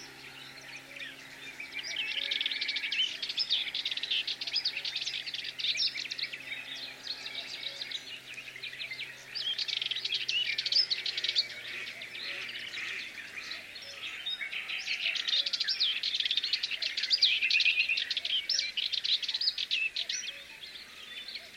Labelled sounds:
Sardinian Warbler (Curruca melanocephala)